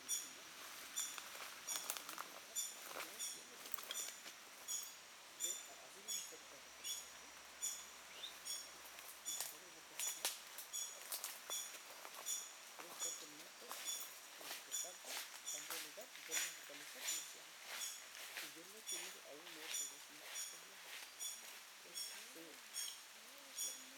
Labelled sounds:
Nava's Wren (Hylorchilus navai)
- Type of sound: call
- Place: Camino a Ej. Armando Zebadea, Chiapas, Mexico
- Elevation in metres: 950
- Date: 2017-10-29 15:00
- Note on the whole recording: Recording filtered and amplified